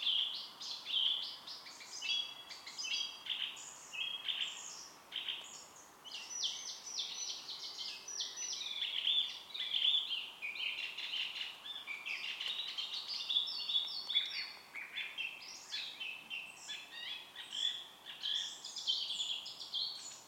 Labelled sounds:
Song Thrush (Turdus philomelos)
- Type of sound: song